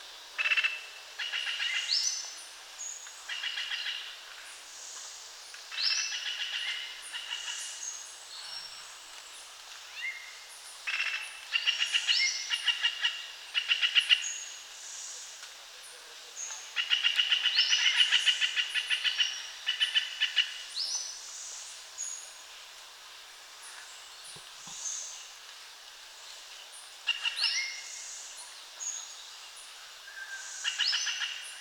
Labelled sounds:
Tufted Jay (Cyanocorax dickeyi)
- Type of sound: song
- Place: Concordia Municipality, Sinaloa, Mexico
- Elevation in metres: 2000
- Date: 2020-07-10 08:00